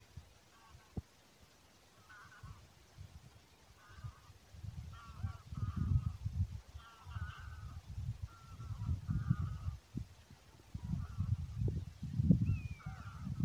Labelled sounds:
Greylag Goose (Anser anser)
- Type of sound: flight call
- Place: Oprisavci, Općina Oprisavci, Brodsko-posavska županija, Croatia
- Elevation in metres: 80
- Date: 2020-12-19 10:00